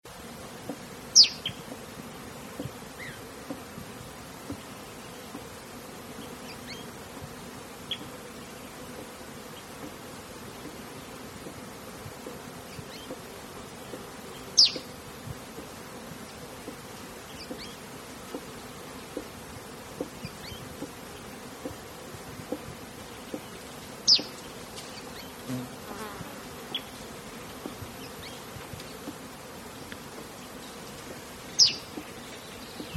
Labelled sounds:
Southern Yellowthroat (Geothlypis velata)
- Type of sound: call
- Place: Catamarca: Chamorro, Argentina
- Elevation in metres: 1650
- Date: 2022-11-28 08:01
- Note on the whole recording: I. Areta and E. Jordan id